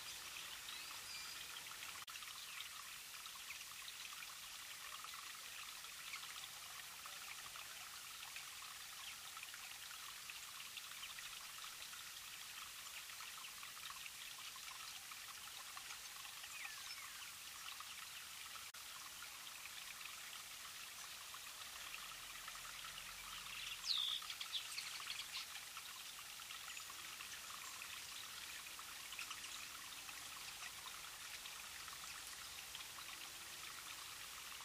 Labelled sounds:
Common Linnet (Linaria cannabina)